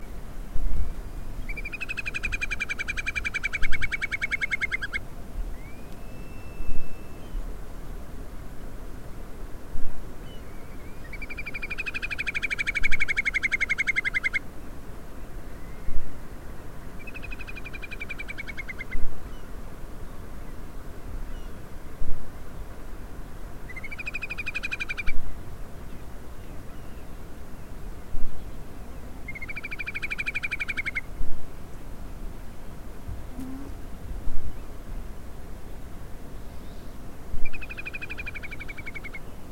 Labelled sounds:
Eurasian Whimbrel (Numenius phaeopus)
- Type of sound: song, song and chick
- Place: Brensholmen, Norway
- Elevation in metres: 50
- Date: 2010-07-15 23:00